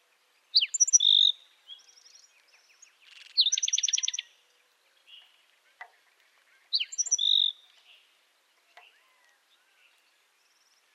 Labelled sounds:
Black-throated Sparrow (Amphispiza bilineata)
- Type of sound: song